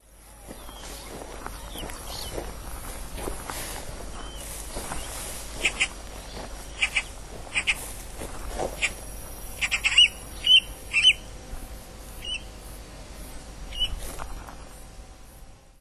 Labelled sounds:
Yellow-rumped Marshbird (Pseudoleistes guirahuro)
- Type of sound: alarm call, flight call
- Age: adult
- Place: Corrientes; road to Carlos Pellegrini, first 10 km, Argentina
- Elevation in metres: 70
- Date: 2023-03-10 09:00